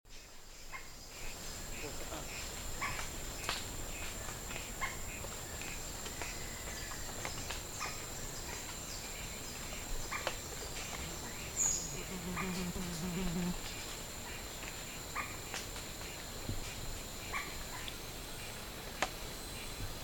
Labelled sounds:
Pompadour Cotinga (Xipholena punicea)
- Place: PNN Chiribiquete, cuñaré, Colombia
- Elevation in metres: 350
- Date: 2000-01-11